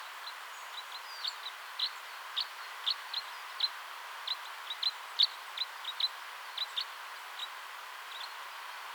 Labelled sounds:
Red Crossbill (Loxia curvirostra)
- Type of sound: call
- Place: Baikal Ringing Station, Tankhoy, Irkutsk, Russian Federation
- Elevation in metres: 440
- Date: 2018-05-17 06:05